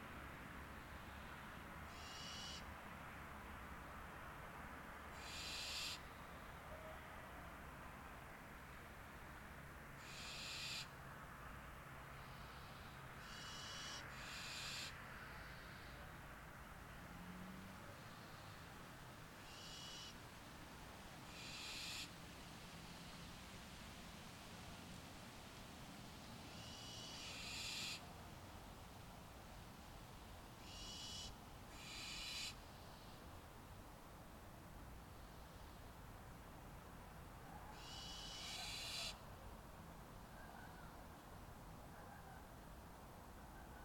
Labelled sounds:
Western Barn Owl (Tyto alba)